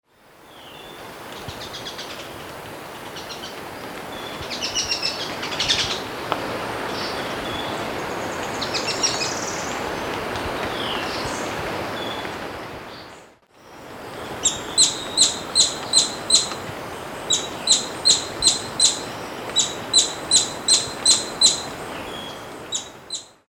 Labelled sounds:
Streak-capped Treehunter (Thripadectes virgaticeps)
- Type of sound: call, song
- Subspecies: virgaticeps
- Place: Carchi: Maldonado road, Ecuador
- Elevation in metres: 1550
- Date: 2002-02-02 06:40